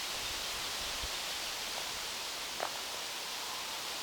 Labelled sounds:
Bufflehead (Bucephala albeola)
- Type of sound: call
- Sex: female
- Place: Fire Brand Pass trail, GNP, Glacier County, Montana, United States
- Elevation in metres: 1600
- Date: 2017-06-25 14:20